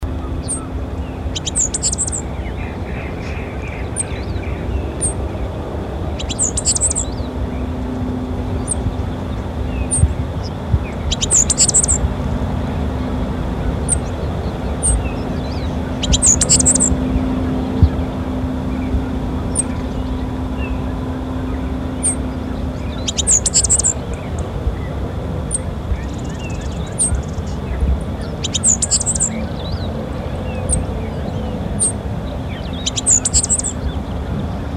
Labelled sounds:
Black-masked Finch (Coryphaspiza melanotis)
- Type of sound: song
- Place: Tapira, Minas Gerais State, Brazil
- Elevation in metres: 1100
- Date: 2005-07-05 07:15